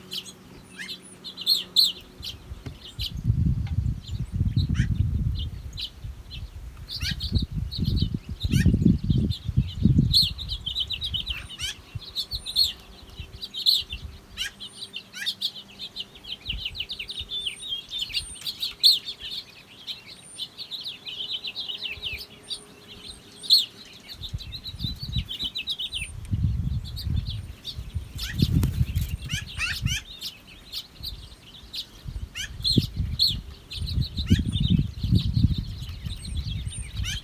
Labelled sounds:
House Finch (Haemorhous mexicanus)
- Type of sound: call, song
- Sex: female, male
- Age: adult
- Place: Lyons, Boulder County, Colorado, United States
- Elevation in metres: 1700
- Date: 2020-04-12 09:25
- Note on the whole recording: natural vocalizations of feeding birds on the deck